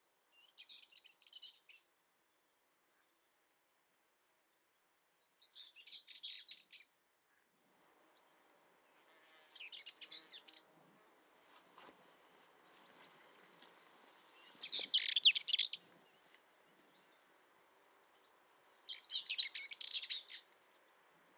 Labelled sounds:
Moltoni's Warbler (Curruca subalpina)
- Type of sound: song